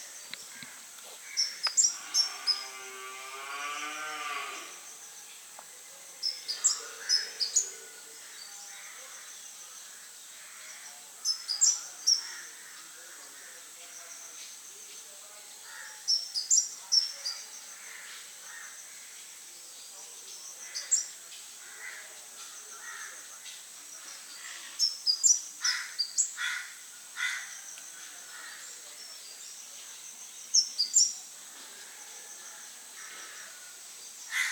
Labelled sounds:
Pemba Sunbird (Cinnyris pembae)
- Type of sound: song